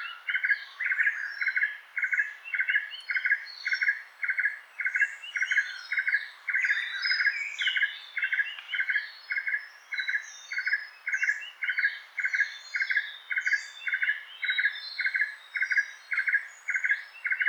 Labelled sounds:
Blue-eared Barbet (Psilopogon duvaucelii)
- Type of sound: song